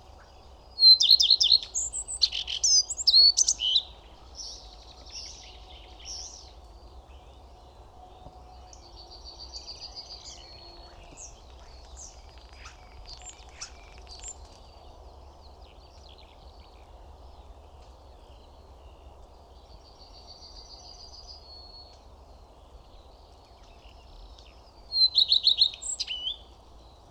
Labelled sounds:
Common Redstart (Phoenicurus phoenicurus)
- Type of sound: song